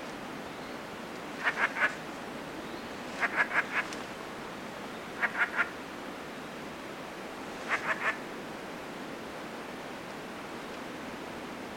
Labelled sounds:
Yellow-billed Cacique (Amblycercus holosericeus)
- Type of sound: song